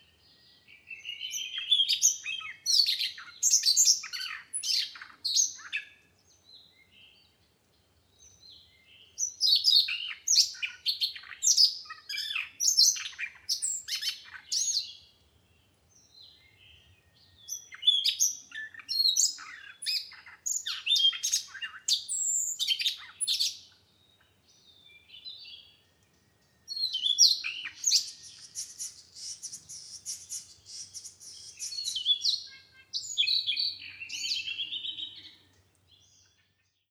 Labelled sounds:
Siberian Rubythroat (Calliope calliope)
- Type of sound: song